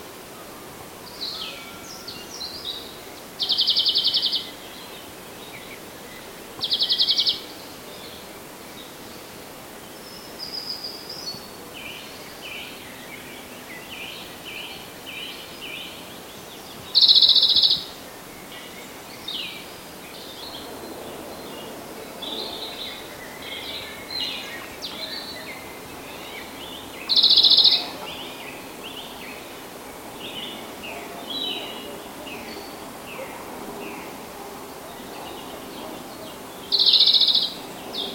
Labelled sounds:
Eastern Bonelli's Warbler (Phylloscopus orientalis)
- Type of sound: song
- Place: Santpoort-Noord, Velsen, Noord-Holland, Netherlands
- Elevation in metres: 30
- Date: 1983-05-17 19:00